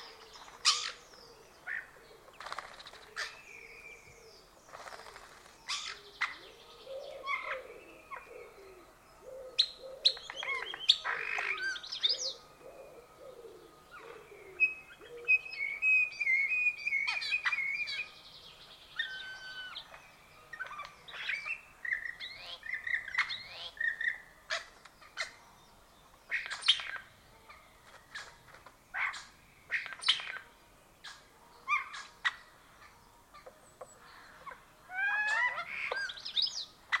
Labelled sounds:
Common Starling (Sturnus vulgaris)
- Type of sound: song